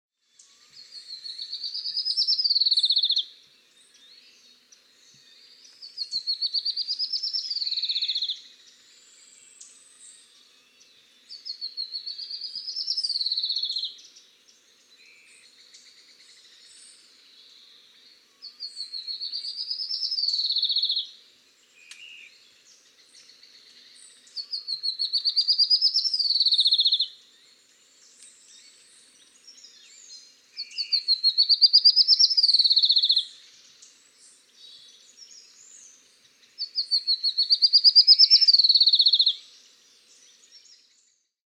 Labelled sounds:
Pale-legged Warbler (Myiothlypis signata)
- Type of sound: song
- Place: Calilegua NP, Jujuy, Argentina
- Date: 2013-10-20 08:00